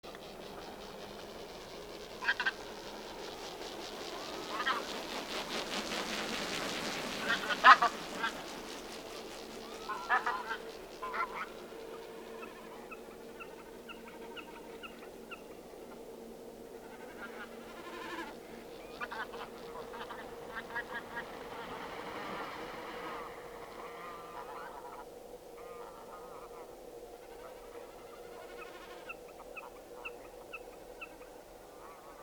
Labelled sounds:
Tundra Bean Goose (Anser serrirostris)
- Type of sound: nocturnal flight call
- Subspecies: rossicus
- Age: adult
- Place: Ryndino, Tsivil'skiy Rayon, Chuvashia Republic, Russian Federation
- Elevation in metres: 60
- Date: 2023-04-18 20:00